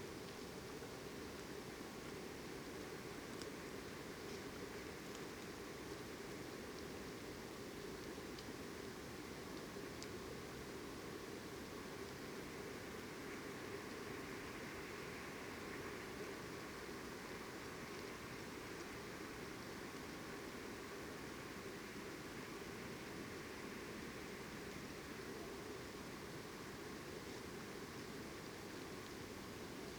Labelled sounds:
Tawny Owl (Strix aluco)